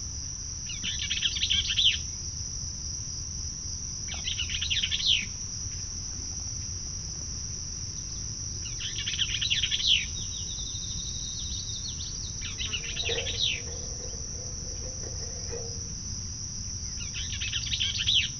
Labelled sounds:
Bell's Vireo (Vireo bellii)
- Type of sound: song